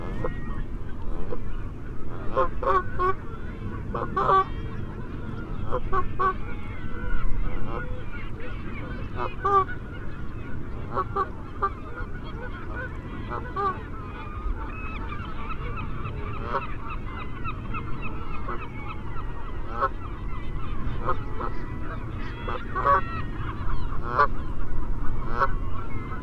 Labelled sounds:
Canada Goose (Branta canadensis)
- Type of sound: call
- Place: Suffolk Coastal District, Suffolk, England, United Kingdom
- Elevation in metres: 0
- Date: 2010-05-03 05:54
- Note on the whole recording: Canada goose calls ... not filtered ... parabolic ... background noise